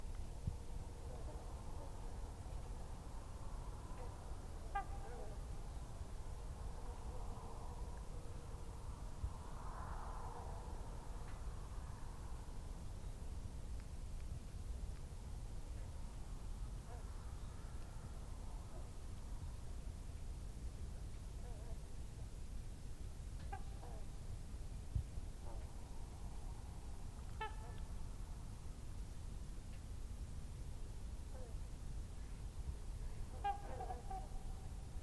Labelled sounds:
Trumpeter Swan (Cygnus buccinator)
- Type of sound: call
- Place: Gallatin National Forest (near West Yellowstone), Gallatin County, Montana, United States
- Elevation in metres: 2000
- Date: 2015-03-11 13:00
- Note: Trumpeter Swans on a half-frozen pond. A few other waterfowl present. Natural vocalizations from loafing birds on the edge of the ice